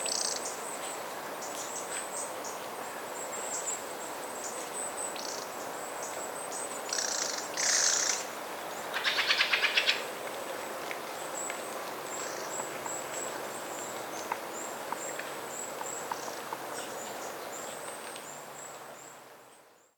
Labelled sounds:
Mistle Thrush (Turdus viscivorus)
- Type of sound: flight call
- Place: Kallvik, Helsinki, Uusimaa, Finland
- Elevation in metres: 0
- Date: 2020-10-13 08:30
- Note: Rising to flight from pine trees